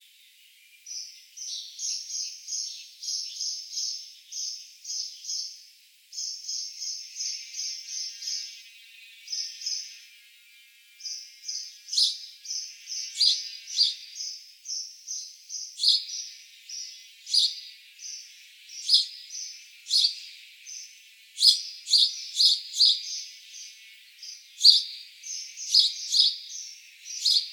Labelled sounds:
House Sparrow (Passer domesticus)
- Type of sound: call, song
- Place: Augsburg, Vogelmauer 13, Germany
- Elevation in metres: 480
- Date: 2015-04-17
- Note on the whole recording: neighbourhoods garden side of my home